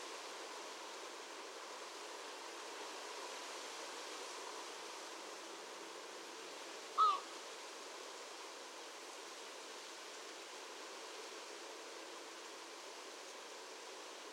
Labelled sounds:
Eurasian Bittern (Botaurus stellaris)
- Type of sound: nocturnal flight call
- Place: Sandwich, Kent, England, United Kingdom
- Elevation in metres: 0
- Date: 2020-11-06 21:15
- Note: Mixpre 3 with Telinga Mk 2 parabolic dish